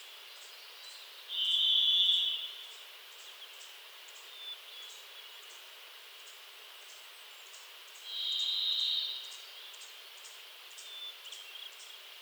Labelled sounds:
Varied Thrush (Ixoreus naevius)
- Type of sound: song